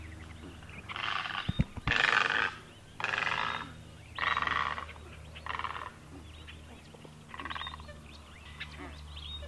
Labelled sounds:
Great Egret (Ardea alba)
- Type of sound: flight call
- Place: Port Alfred, Western District, Eastern Cape, South Africa
- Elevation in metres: 10
- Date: 2016-06-12 09:00
- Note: Recorded while calling in flight over a small water pan in the early morning